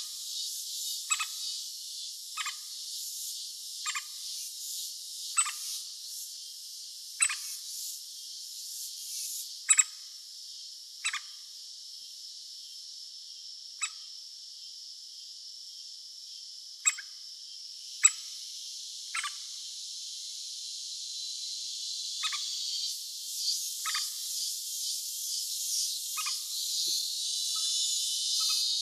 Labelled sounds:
Crimson-crested Woodpecker (Campephilus melanoleucos)
- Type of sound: call